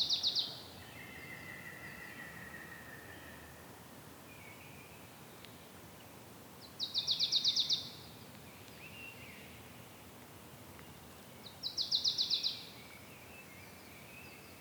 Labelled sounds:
Marsh Tit (Poecile palustris)
- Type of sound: song